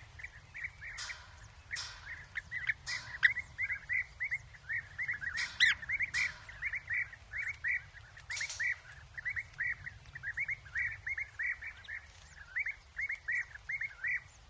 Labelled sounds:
European Bee-eater (Merops apiaster)